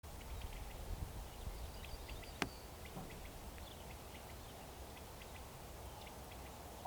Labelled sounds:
Common Quail (Coturnix coturnix)
- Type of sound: song
- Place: Petriano, Provincia di Pesaro e Urbino, Marche, Italy
- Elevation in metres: 190
- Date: 2017-05-09 14:00
- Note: In the country. Is it a Coturnix coturnix?